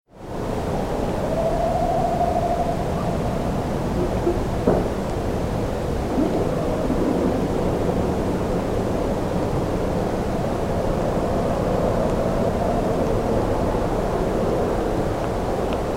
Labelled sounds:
Tawny Owl (Strix aluco)
- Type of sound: song
- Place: Norrtälje, Stockholms län, Sweden
- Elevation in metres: 10
- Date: 2020-02-15 18:20